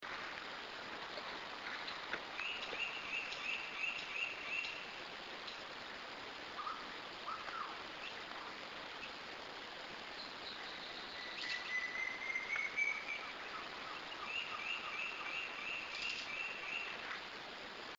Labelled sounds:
Helmeted Woodpecker (Celeus galeatus)
- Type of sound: song
- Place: Gleba maior Reserva Biológica Estadual do Sassafrás, Doutor Pedrinho, Santa Catarina, Brazil
- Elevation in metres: 920
- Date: 2007-07-18